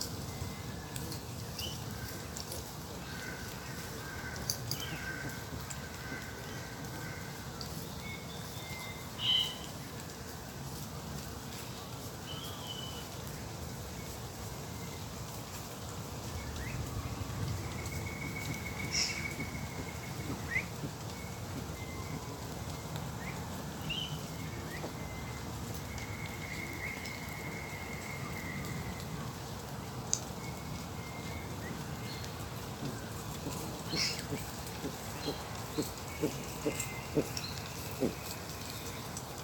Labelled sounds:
Australian Brushturkey (Alectura lathami)
- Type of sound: call